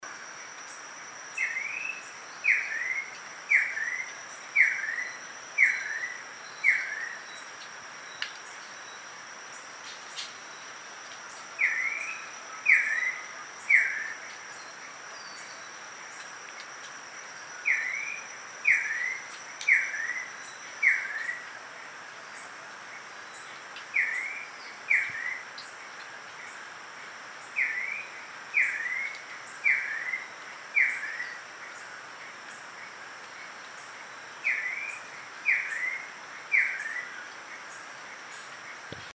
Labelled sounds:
Rufous-collared Kingfisher (Actenoides concretus)
- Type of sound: call
- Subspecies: borneanus
- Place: Poring Hot Springs, Sabah, Borneo, Malaysia
- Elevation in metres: 460
- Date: 2008-07-01